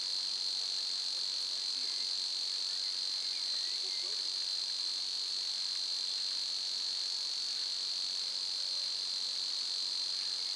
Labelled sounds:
Savi's Warbler (Locustella luscinioides)